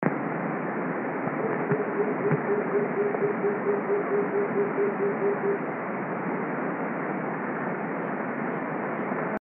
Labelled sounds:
White-mantled Barbet (Capito hypoleucus)
- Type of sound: song
- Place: RNA El Paujil, Serrania de las Quinchas, Santander, Colombia
- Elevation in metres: 345
- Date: 2007-06-12 08:38